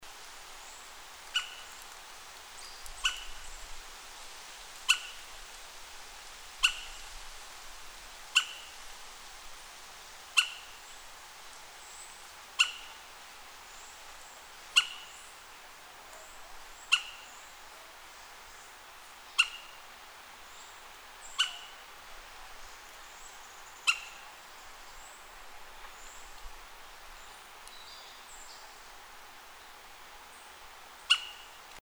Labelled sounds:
Lineated Woodpecker (Dryocopus lineatus)
- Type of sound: call
- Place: Chan Chich lodge, Belize
- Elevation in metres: 140
- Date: 2019-03-06 12:22